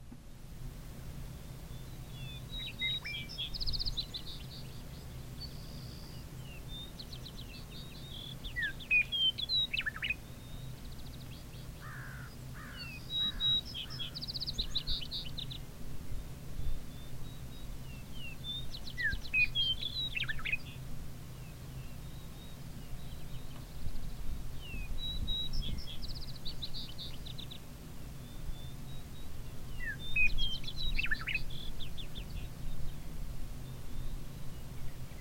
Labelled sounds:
Western Meadowlark (Sturnella neglecta)
- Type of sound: song
- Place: Kevin Rim, Toole County, Montana, United States
- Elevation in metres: 1200
- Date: 2015-05-30 07:02